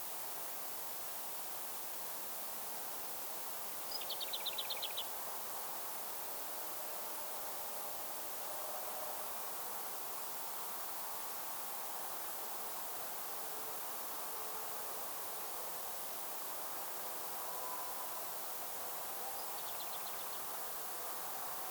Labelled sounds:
Lesser Whitethroat (Curruca curruca)
- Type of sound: nocturnal flight call
- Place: Amersfoort, Amersfoort, Utrecht, Netherlands
- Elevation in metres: 30
- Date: 2022-05-10 03:50
- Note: On nocmig recording, perhaps Lesser Whitethroat?